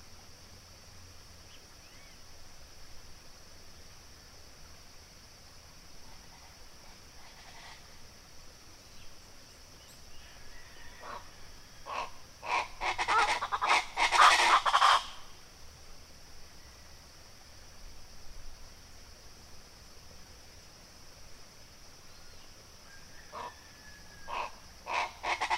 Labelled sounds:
Colombian Chachalaca (Ortalis columbiana)
- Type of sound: song